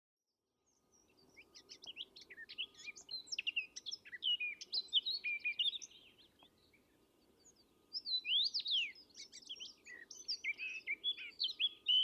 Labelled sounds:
Eurasian Blackcap (Sylvia atricapilla)
- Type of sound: song
- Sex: male
- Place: Nes, Ringsaker, County of Hedmark, Norway
- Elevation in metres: 260
- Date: 2018-05-25 07:45
- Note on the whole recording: A good mimicker who takes the Icterine Warbler, Redwing, Lesser whitethroat,Tree pipit and Whinchat in this recording